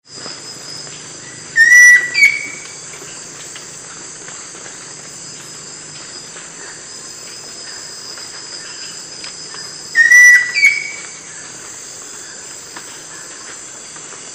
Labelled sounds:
Hook-billed Kingfisher (Melidora macrorrhina)
- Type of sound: song
- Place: Jalan Korea, near Nimbokrang Village, Papua, New Guinea, Indonesia
- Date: 2009-07-13